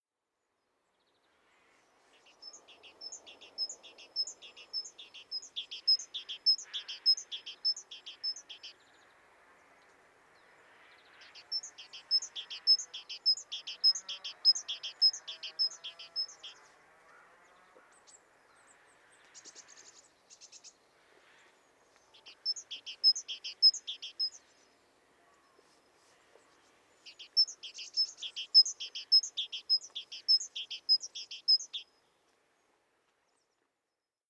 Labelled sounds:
Great Tit (Parus major)
- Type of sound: song
- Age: adult
- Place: Esparros, La Caoue, Hautes-Pyrénées, Occitanie, France
- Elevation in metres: 480
- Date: 2023-03-06 15:58
- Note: Enregistrement dans le cadre du projet Oiseaux des écoles de Laborde et d'Esparros, Hautes-Pyrénées